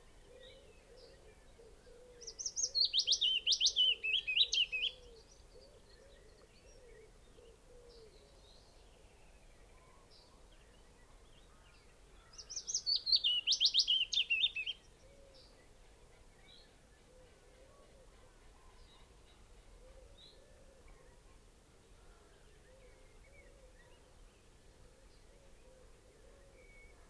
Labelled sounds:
Willow Warbler (Phylloscopus trochilus)
- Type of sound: song